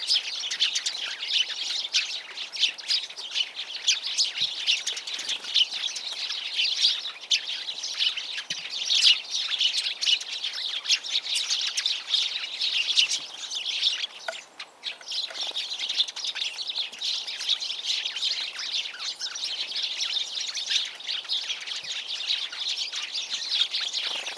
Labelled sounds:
Eurasian Tree Sparrow (Passer montanus)
- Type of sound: call